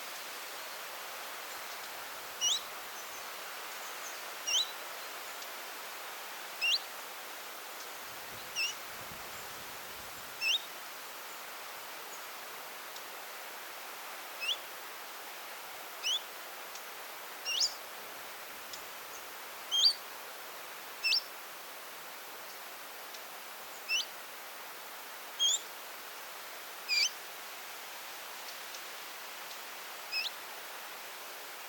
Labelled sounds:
Willow Warbler (Phylloscopus trochilus)
- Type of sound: call